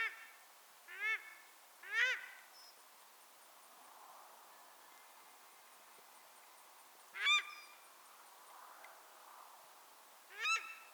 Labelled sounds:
Paradise Shelduck (Tadorna variegata)
- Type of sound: call